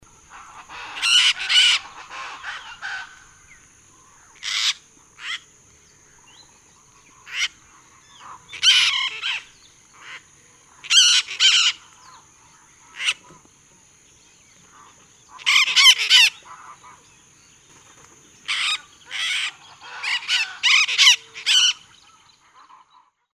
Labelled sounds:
White-eyed Parakeet (Psittacara leucophthalmus)
- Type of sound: call
- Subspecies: leucophthalmus
- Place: Passo do Lontra, Pantanal de Miranda, MS, Brazil
- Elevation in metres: 90
- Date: 2000-01-15 08:03
- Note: Fazenda Santa Clara. 3-4 birds in a guava tree